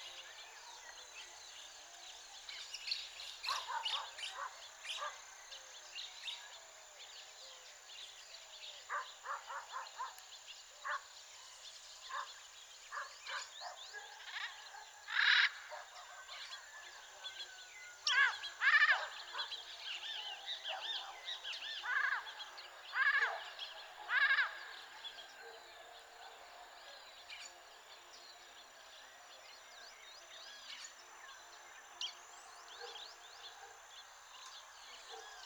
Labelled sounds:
Yellow-headed Amazon (Amazona oratrix)
- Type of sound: call